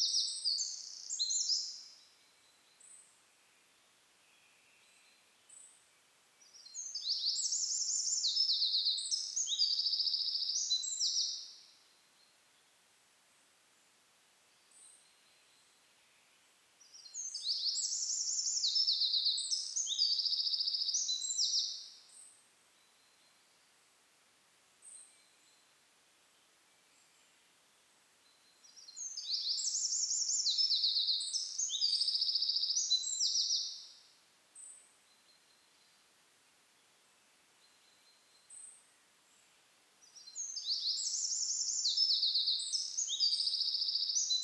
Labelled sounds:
Eurasian Wren (Troglodytes troglodytes)
- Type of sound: song